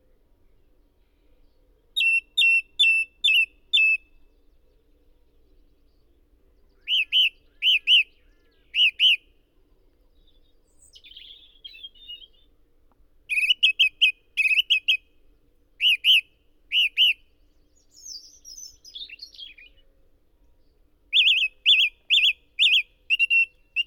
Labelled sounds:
Song Thrush (Turdus philomelos)
- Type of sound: song